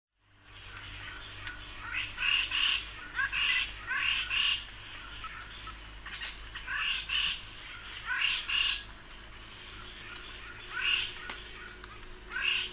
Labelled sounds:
Xavier's Greenbul (Phyllastrephus xavieri)
- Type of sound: call
- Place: Semuliki National Park, Bundibugyo, Western Region, Uganda
- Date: 2022-06-22 06:30